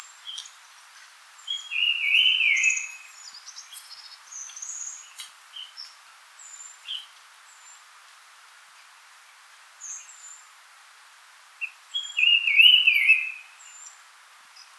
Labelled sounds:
Rufous-backed Sibia (Leioptila annectens)
- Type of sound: song
- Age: adult
- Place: Pong Nam Ron, Fang District, Chiang Mai, Thailand
- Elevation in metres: 1700
- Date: 2024-01-26 11:17